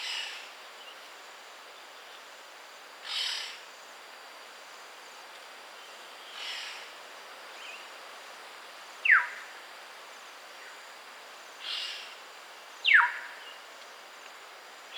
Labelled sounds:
Black-hooded Oriole (Oriolus xanthornus)
- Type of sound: call, song
- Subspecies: xanthornus
- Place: Entrance Road, Huay Kha Khaeng WS, Uthaithani, Thailand
- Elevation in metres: 180
- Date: 2020-08-02 15:37